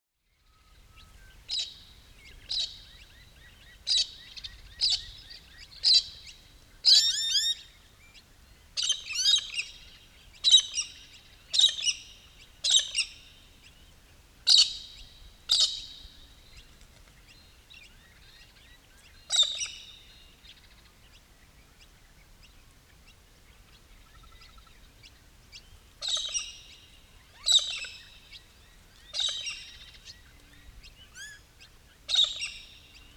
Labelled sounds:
Galah (Eolophus roseicapilla)
- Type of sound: call
- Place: Paroo Darling National Park, New South Wales, Australia
- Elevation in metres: 120
- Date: 2021-10-03 08:30